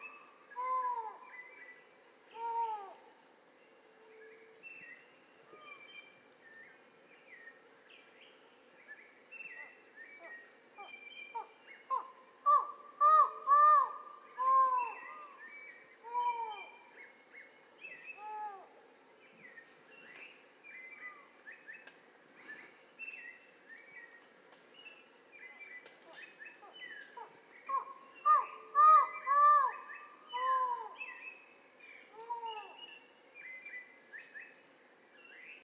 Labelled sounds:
Collared Forest Falcon (Micrastur semitorquatus)
- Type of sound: call